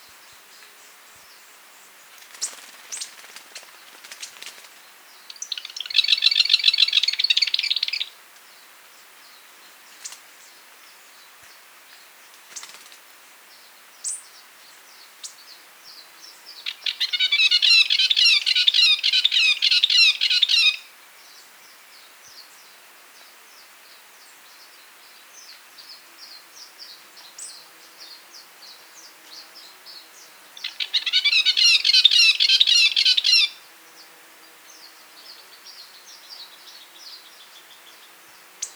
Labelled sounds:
Scarlet-bellied Mountain Tanager (Anisognathus igniventris)